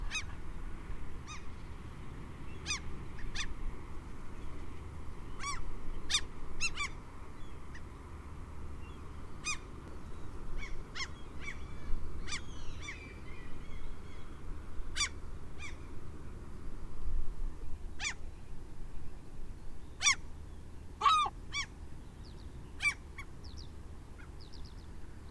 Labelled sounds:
Common Gull (Larus canus)
- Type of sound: call
- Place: Inishbofin, Co. Galway, Ireland
- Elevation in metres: 20
- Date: 2015-04-06 18:00
- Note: Common Gulls breed in western Ireland (as well as in other parts of the country) and the recording features two calling adults that were drifting around a beach on Inishbofin, Co Galway, and enjoying each others company and indulging in 'courtship sparring'. These calls are a delight to hear, especially because Common Gulls - that also winter on the same island - tend to be almost silent all winter long. The calls are a backdrop to most of the island's beaches and fields during springtime. A Herring Gull calls at 0:20 and a Skylark utters flight calls towards the end of the clip